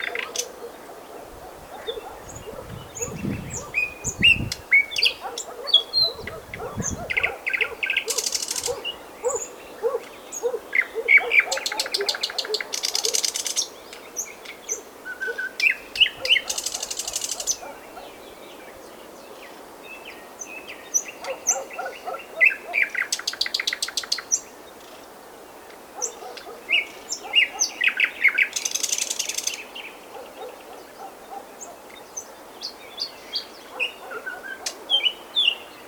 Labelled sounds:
Common Nightingale (Luscinia megarhynchos)
- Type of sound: song